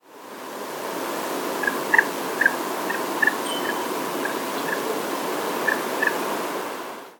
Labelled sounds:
Common Moorhen (Gallinula chloropus)
- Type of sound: flight call
- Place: Hägendorf, Olten, Solothurn, Switzerland
- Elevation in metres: 500
- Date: 2019-04-11 02:54